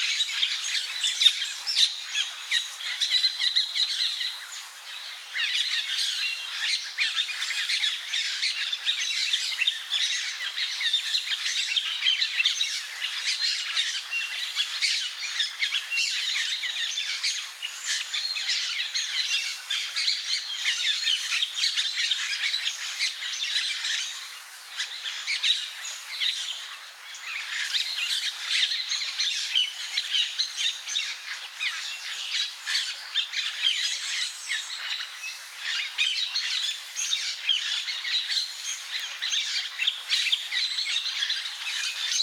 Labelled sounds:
Black Bulbul (Hypsipetes leucocephalus)
- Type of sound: call